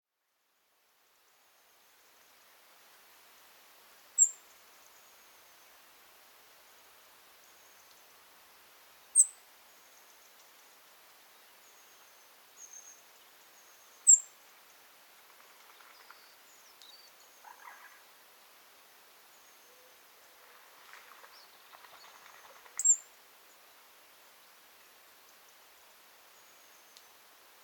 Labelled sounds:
European Robin (Erithacus rubecula)
- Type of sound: call
- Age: adult
- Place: Valle del Guadiato (near Villaviciosa de Córdoba), Córdoba, Andalucía, Spain
- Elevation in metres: 320
- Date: 2023-11-21
- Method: in the hand